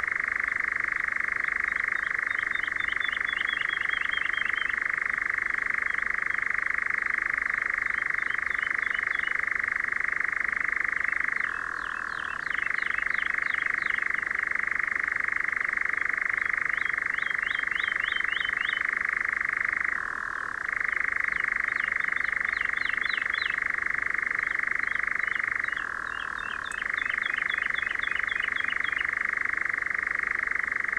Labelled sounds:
European Nightjar (Caprimulgus europaeus)
- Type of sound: song